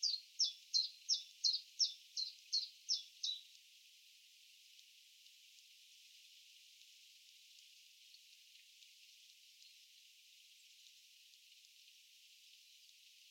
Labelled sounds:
Common Chiffchaff (Phylloscopus collybita)
- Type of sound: song